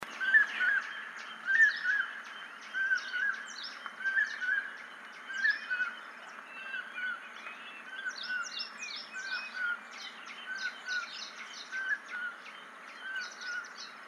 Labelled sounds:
Stork-billed Kingfisher (Pelargopsis capensis)
- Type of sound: flight call
- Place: Pale-Velsao, Goa, India
- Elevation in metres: 0
- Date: 2021-06-23 07:50
- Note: A single bird was calling in flight. It was unusual flight, circling huge area while calling continuously. could be part of some courtship display. There was another king fisher too in vicinity which later started responding this one